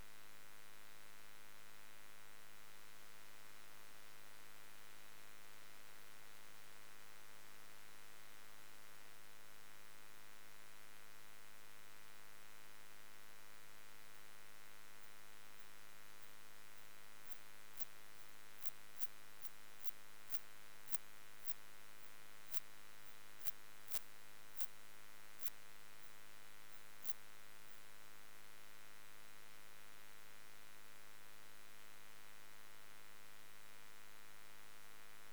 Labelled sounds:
Pink Bright Bush-cricket (Poecilimon roseoviridis)
- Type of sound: calling song